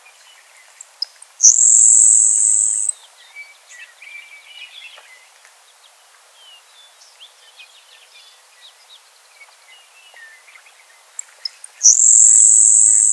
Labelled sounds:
Grasshopper Sparrow (Ammodramus savannarum)
- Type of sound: song
- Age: adult
- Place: Brewster, Douglas County, Washington, United States
- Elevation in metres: 900
- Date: 2020-05-09 6:38
- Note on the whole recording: Bird was perched in a grassy area near knoll in the middle of agricultural land, Bird was first faintly heard, then spotted on perched on a larger piece of grass, then called in